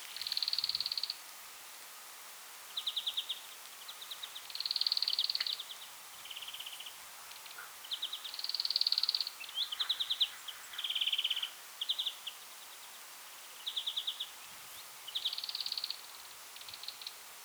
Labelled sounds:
European Greenfinch (Chloris chloris)
- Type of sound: song
- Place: Ålesund, Ålesund, Møre og Romsdal, Norway
- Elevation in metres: 20
- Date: 2024-03-06 10:30